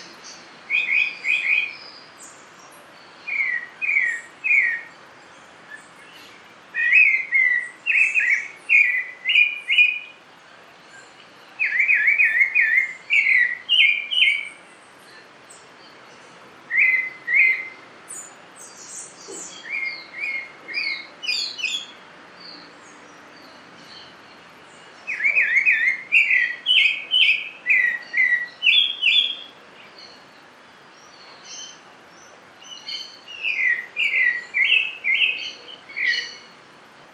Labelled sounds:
Pale-breasted Thrush (Turdus leucomelas)